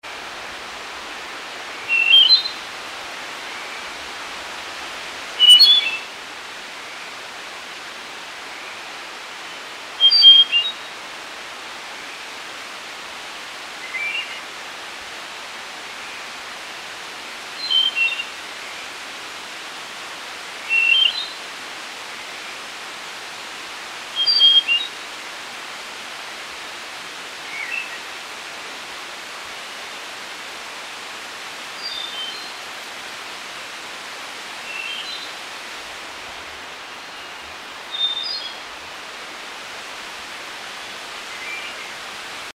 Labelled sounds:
Slaty-backed Nightingale-Thrush (Catharus fuscater)
- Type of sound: song
- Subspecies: hellmayri
- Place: Sevegre Lodge, San Gerardo de Dota, Costa Rica
- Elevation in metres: 1200
- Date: 2012-06-28
- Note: next to one of the creeks at the lodge, filtered for water noise